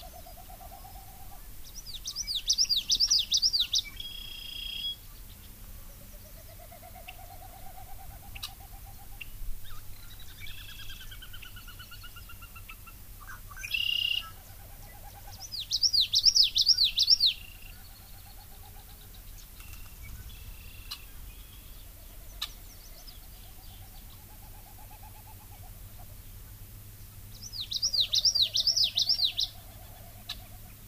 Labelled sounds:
Common Yellowthroat (Geothlypis trichas)
- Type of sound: song